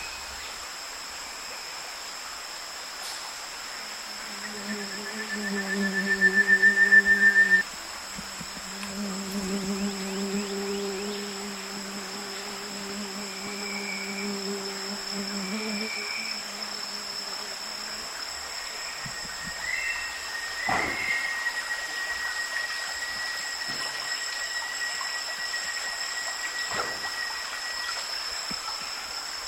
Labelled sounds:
Shining Flycatcher (Myiagra alecto)
- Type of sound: song